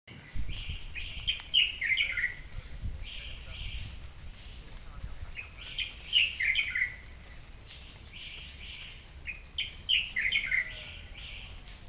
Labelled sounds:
Light-vented Bulbul (Pycnonotus sinensis)
- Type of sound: song
- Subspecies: sinensis
- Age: adult
- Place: Shanghai, Shang Hai Shi, China
- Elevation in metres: 0
- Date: 2022-05-24 10:53